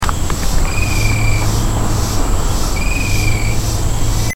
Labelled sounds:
White-bellied Pygmy Tyrant (Myiornis albiventris)
- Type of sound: song
- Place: Shaime cutoff road, Zamora-Chinchipe, Ecuador
- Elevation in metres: 980
- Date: 2010-12-14 11:00
- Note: First record for Ecuador. Extending the species' breeding range c. 275km northwest from their previously known distribution